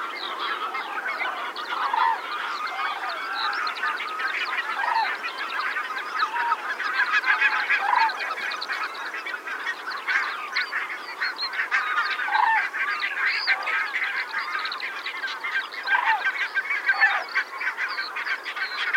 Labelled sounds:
Barnacle Goose (Branta leucopsis)